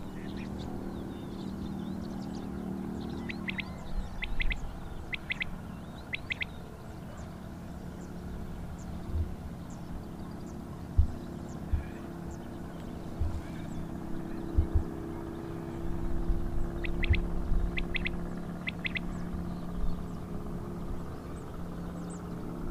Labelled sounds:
Common Quail (Coturnix coturnix)
- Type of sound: song